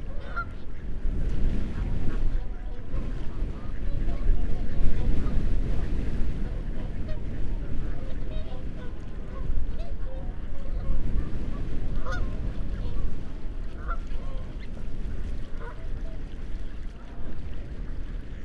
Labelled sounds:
Whooper Swan (Cygnus cygnus)